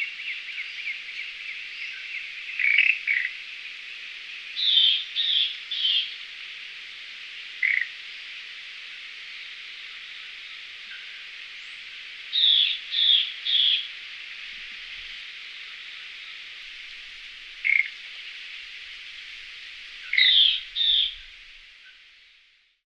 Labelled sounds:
Bertoni's Antbird (Drymophila rubricollis)
- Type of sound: alarm call